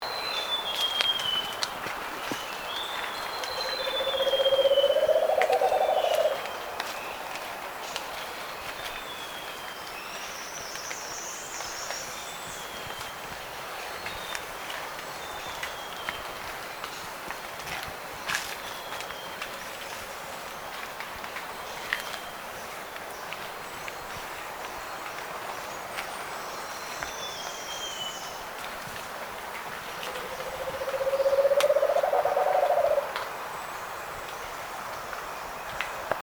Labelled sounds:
Scaled Antpitta (Grallaria guatimalensis)
- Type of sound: song
- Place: Tandayapa Bird Lodge, Pichincha, Ecuador
- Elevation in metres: 1800
- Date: 2017-11-17 06:30